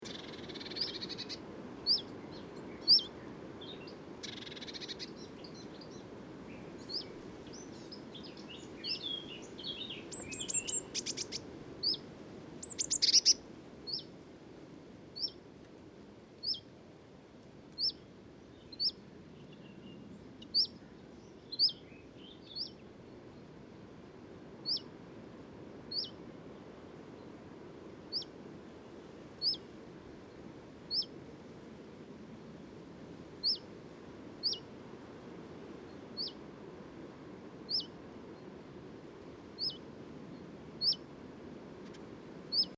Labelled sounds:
Common Chiffchaff (Phylloscopus collybita)
- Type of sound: call
- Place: Murnauer Moos, Ramsach W Ähndl, near Murnau am Staffelsee, Garmisch-Partenkirchen, Oberbayern, Bayern, Germany
- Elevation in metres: 600
- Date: 2017-04-22 08:00
- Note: sweeoo caller Type H1, variable